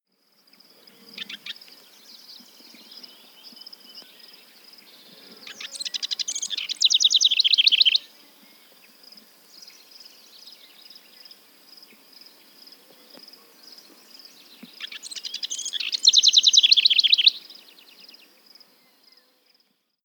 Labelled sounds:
House Wren (Troglodytes aedon)
- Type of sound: song
- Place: Willow Creek; Hinsdale, Valley County, Montana, United States
- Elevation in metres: 700
- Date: 2015-06-25
- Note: Field Number: MT2015 JRS 43; gallery forest with cottonwood, sage, and juniper